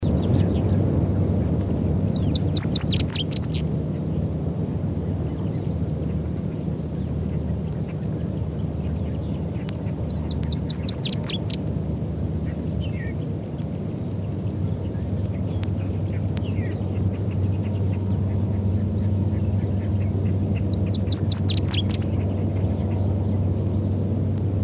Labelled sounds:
Chestnut-throated Seedeater (Sporophila telasco)
- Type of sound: song
- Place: Guayas: 3 km E Pacoa Beach, Ecuador
- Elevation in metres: 10
- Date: 1998-01-03